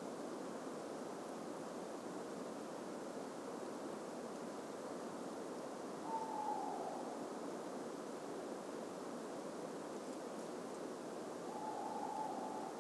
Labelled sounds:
Tawny Owl (Strix aluco)
- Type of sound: song